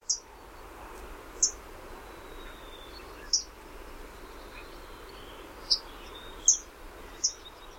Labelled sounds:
Yellowhammer (Emberiza citrinella)
- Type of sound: call
- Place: Lumijoki, Northern Ostrobothnia, Finland
- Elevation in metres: 0
- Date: 2011-04-06 07:00